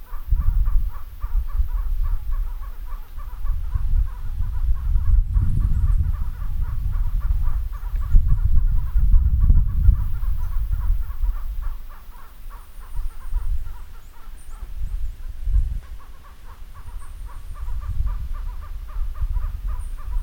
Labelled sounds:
Slaty-tailed Trogon (Trogon massena)
- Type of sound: song